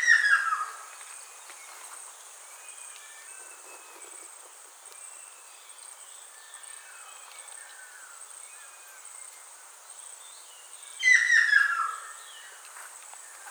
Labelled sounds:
Giant Coua (Coua gigas)
- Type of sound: song